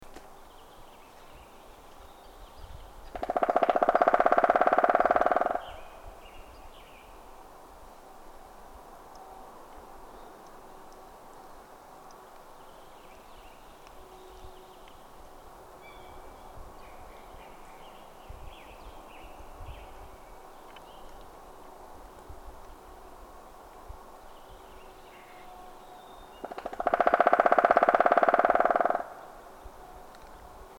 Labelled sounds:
Black-backed Woodpecker (Picoides arcticus)
- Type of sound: drumming
- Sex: male
- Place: Mammoth Lakes, Mono County, California, United States
- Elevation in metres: 2300
- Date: 2015-05-20 08:30